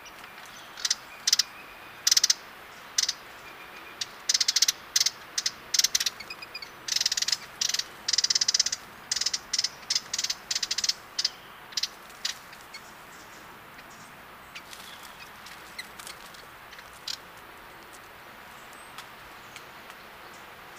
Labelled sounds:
Wrentit (Chamaea fasciata)
- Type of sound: call